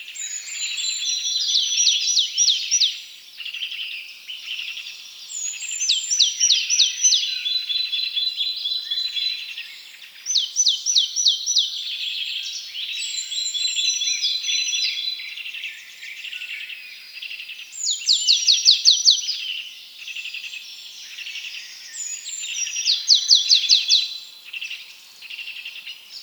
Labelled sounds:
Marsh Tit (Poecile palustris)
- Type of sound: song